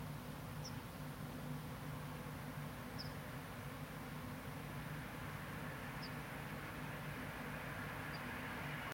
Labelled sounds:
Yellowhammer (Emberiza citrinella)
- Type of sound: flight call
- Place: Troyes, Aube, Grand Est, France
- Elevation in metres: 120
- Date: 2018-11-03 04:30